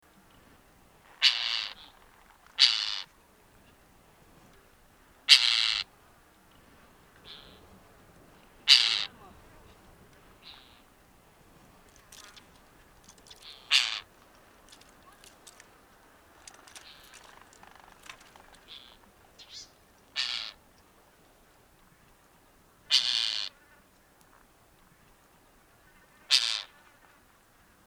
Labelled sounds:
Three-streaked Tchagra (Tchagra jamesi)
- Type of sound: call
- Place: Negele - Filtu Road, 32 km east of Negele, Ethiopia
- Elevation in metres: 1200
- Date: 2015-01-04 13:20
- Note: natural vocalization; calls from a single bird moving low through dense thornscrub